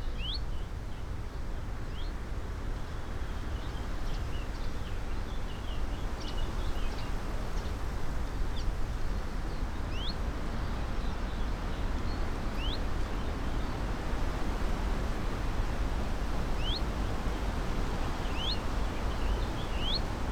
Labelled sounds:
Common Chiffchaff (Phylloscopus collybita)